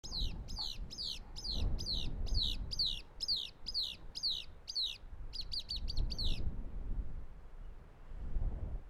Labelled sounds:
Cape Rockjumper (Chaetops frenatus)
- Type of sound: song
- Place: Rooi Els, Western Cape, South Africa
- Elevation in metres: 30
- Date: 2017-10-22 10:00